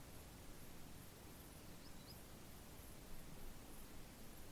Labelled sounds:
Green Sandpiper (Tringa ochropus)
- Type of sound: nocturnal flight call
- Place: Fléron, Liège, Wallonie, Belgium
- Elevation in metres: 200
- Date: 2021-08-09 03:00